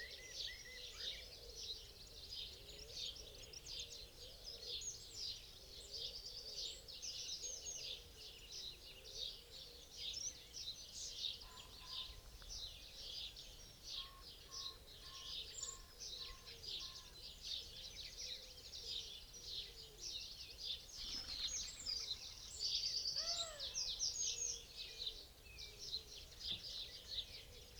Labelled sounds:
Eurasian Collared Dove (Streptopelia decaocto)
- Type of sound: call